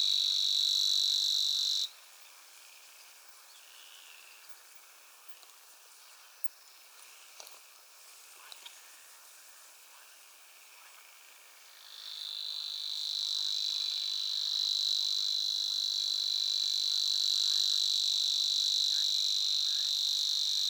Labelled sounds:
Savi's Warbler (Locustella luscinioides)
- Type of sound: song